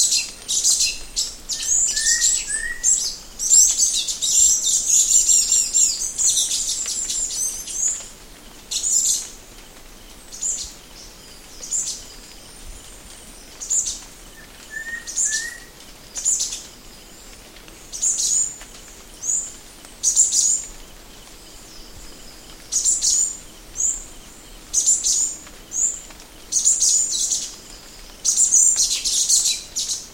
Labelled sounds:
Yellow-breasted Antpitta (Grallaria flavotincta)
- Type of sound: call